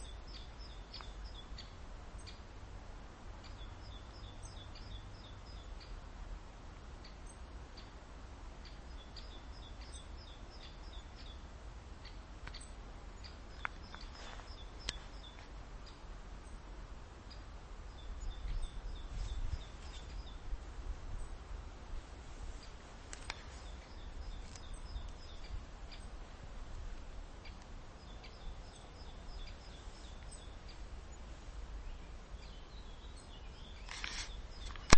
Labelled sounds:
Great Spotted Woodpecker (Dendrocopos major)
- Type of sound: alarm call, call
- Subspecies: pinetorum
- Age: adult
- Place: Kęty - wał przeciwpowodziowy (near Kęty), Powiat oświęcimski, Małopolskie, Poland
- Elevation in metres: 280
- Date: 2021-04-27 17:43